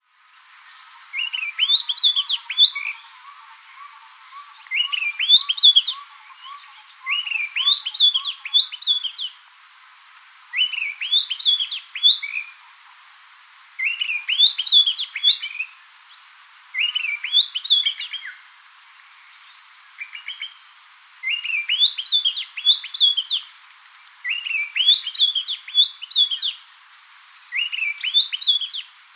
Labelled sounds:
White-browed Scrub Robin (Cercotrichas leucophrys)
- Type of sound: song
- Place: Sibuya Private Reserve, Port Alfred, Western District, Eastern Cape, South Africa
- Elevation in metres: 40
- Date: 2016-08-06 09:37